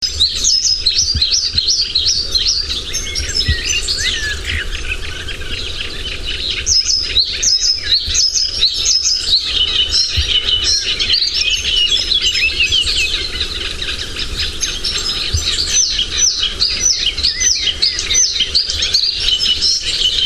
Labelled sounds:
Bluethroat (Luscinia svecica)
- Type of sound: song
- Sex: male
- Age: adult
- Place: Arrondissement de Louhans (near Lays-sur-le-Doubs), Saône-et-Loire, Bourgogne-Franche-Comté, France
- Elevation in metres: 180
- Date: 2021-06-06 08:30